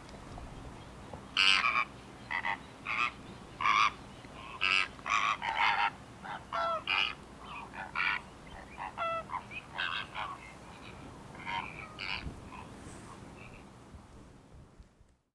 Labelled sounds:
Greater Flamingo (Phoenicopterus roseus)
- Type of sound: flight call